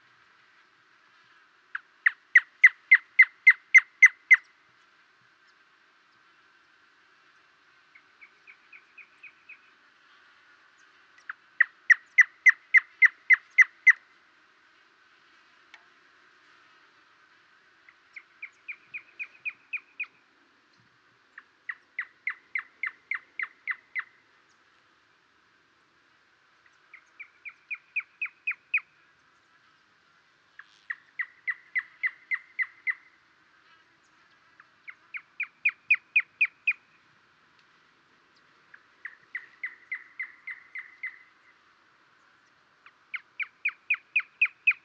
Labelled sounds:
Sandy Gallito (Teledromas fuscus)
- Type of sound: song